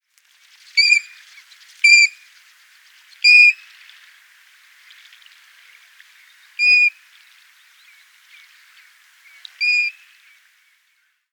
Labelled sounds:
European Golden Plover (Pluvialis apricaria)
- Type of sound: flight call
- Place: Herøy, Nordland, Norway
- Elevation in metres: 0
- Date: 2015-05-19 07:00